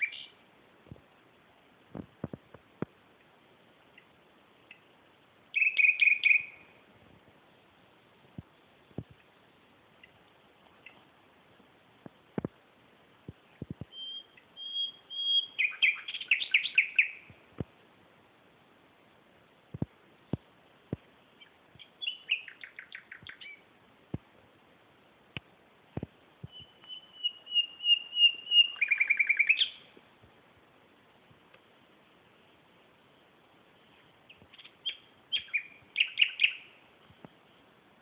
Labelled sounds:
Common Nightingale (Luscinia megarhynchos)
- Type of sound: song